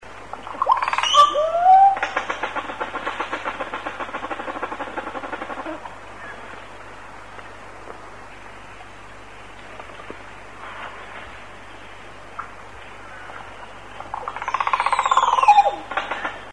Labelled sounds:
Crested Oropendola (Psarocolius decumanus)
- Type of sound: song
- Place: Tariquia, El Cajón, Tarija, Bolivia
- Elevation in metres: 725
- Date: 2004-11-08 8:25